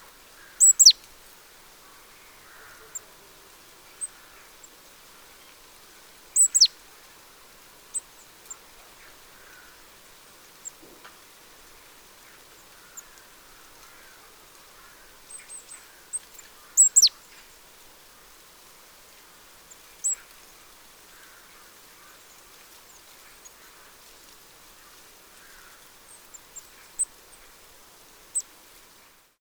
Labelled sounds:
Great Tit (Parus major)
- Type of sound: song